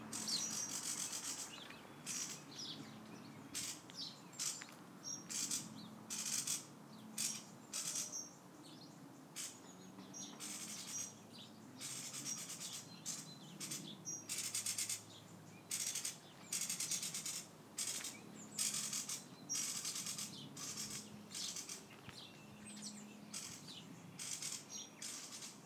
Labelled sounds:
Mistle Thrush (Turdus viscivorus)
- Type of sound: alarm call
- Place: Pontprennau, Cardiff, Wales, United Kingdom
- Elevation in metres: 70
- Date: 2015-11-11 14:49